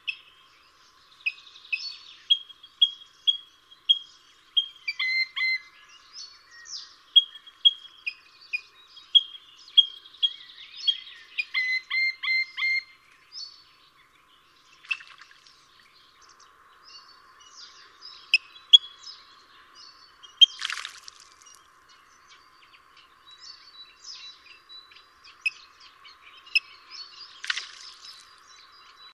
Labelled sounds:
Little Grebe (Tachybaptus ruficollis)
- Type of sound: alarm call